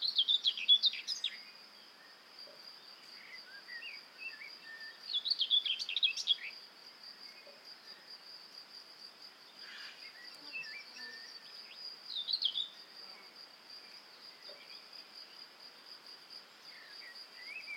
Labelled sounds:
Common Whitethroat (Curruca communis)
- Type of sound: song